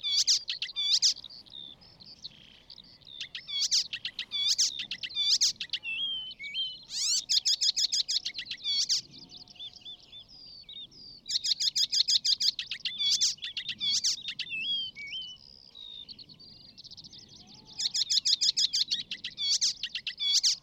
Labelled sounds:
Icterine Warbler (Hippolais icterina)
- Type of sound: song